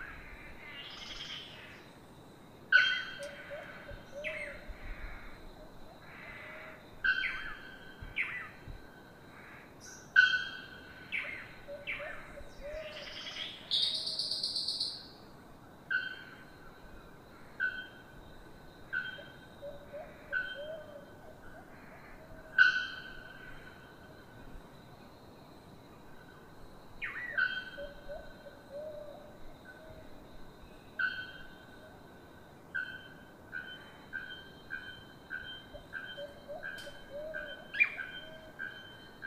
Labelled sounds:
Bare-throated Bellbird (Procnias nudicollis)
- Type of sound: song